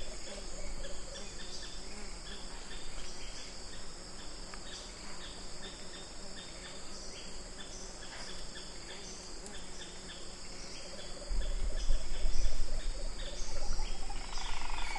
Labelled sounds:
Lemon-throated Barbet (Eubucco richardsoni)
- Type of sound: song